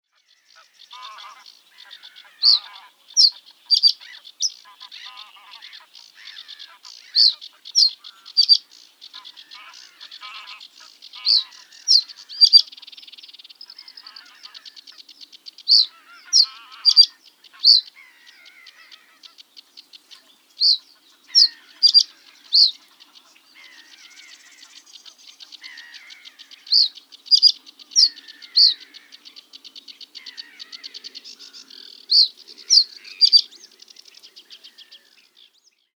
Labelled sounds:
Common Reed Bunting (Emberiza schoeniclus)
- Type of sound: song
- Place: De Blankaart, Diksmuide, West-Vlaanderen, Belgium
- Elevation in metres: 0
- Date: 2019-04-29